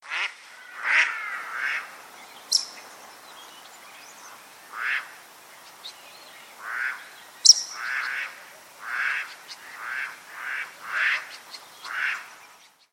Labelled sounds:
Yellow-billed Duck (Anas undulata)
- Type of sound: call
- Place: Port Alfred, Eastern Cape, South Africa
- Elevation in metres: 0
- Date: 2017-05-13 16:15
- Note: Birds in pond joined by another coming in to land